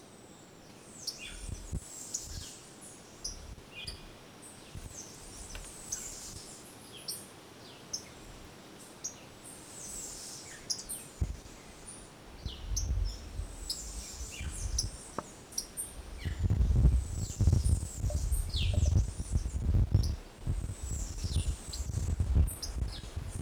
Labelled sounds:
Brown Trembler (Cinclocerthia ruficauda)
- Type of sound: call